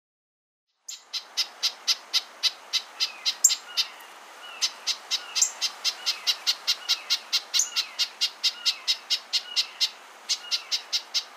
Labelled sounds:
White-eyed Vireo (Vireo griseus)
- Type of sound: alarm call
- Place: Mahogany Hammock, Everglades National Park, Miami-Dade Co., Florida, United States
- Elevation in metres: 0
- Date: 2014-05-22 18:14
- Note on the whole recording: it was three meters up in in bush in the open with worm in bill it flew away at the end of recording when the Northern Cardinal made the different call (perhaps an alarm?), I think a Red-shouldered Hawk flew over